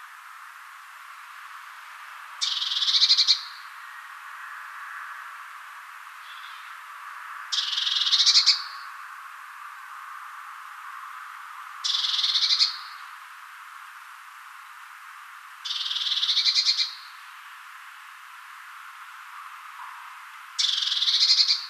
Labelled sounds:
Eurasian Blue Tit (Cyanistes caeruleus)
- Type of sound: call